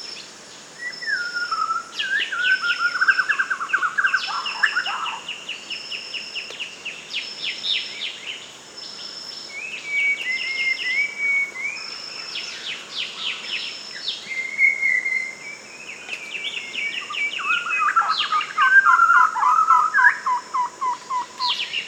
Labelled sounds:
White-crowned Shama (Copsychus stricklandii)
- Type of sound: song